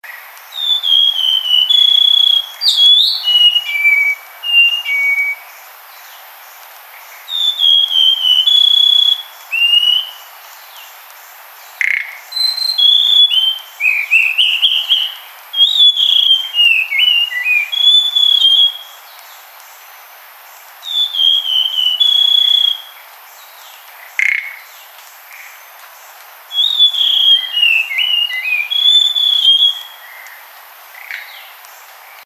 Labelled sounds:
White-tailed Flycatcher (Cyornis concretus)
- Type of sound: song
- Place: Bach Ma, Vietnam
- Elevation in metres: 1200
- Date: 2009-03-04